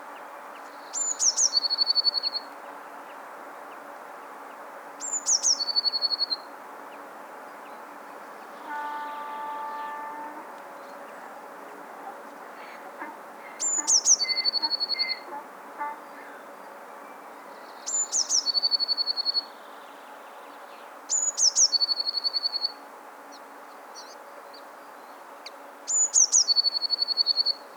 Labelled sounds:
Eurasian Blue Tit (Cyanistes caeruleus)